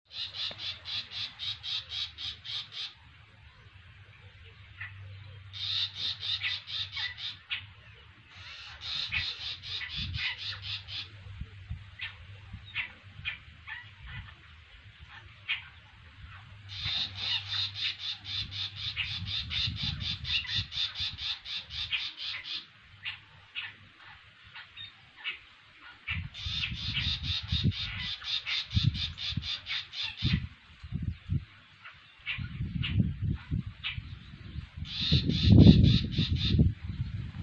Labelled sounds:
Spotted Palm Thrush (Cichladusa guttata)
- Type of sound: alarm call
- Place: Mandegee farm, oloitoktok, Kenya
- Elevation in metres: 1500
- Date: 2021-04-12 14:48